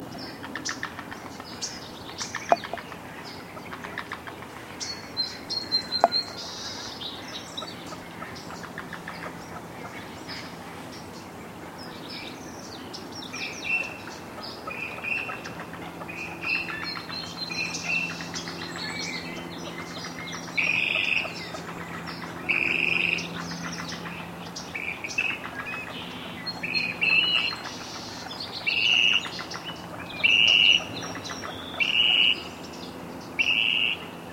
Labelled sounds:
Western Grebe (Aechmophorus occidentalis)
- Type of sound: call
- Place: Bonelli Park, North shore, Los Angeles County, California, United States
- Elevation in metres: 280
- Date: 2017-01-15 9:50